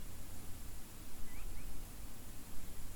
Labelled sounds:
Red Knot (Calidris canutus)
- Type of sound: call, flight call, nocturnal flight call
- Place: Flamborough, East Riding of Yorkshire, England, United Kingdom
- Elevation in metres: 50
- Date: 2020-08-15 02:00